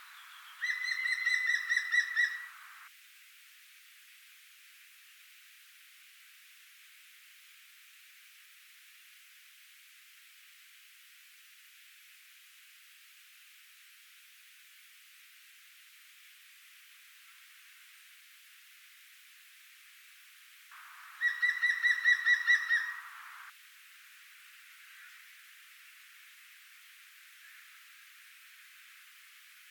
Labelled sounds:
European Green Woodpecker (Picus viridis)
- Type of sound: call
- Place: Irdning, Liezen, Steiermark, Austria
- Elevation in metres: 700
- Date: 2022-04-19 17:00